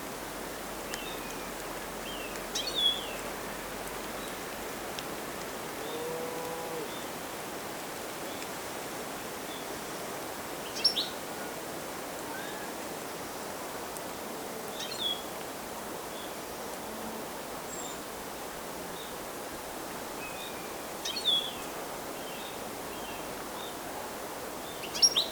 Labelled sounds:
European Goldfinch (Carduelis carduelis)
- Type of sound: call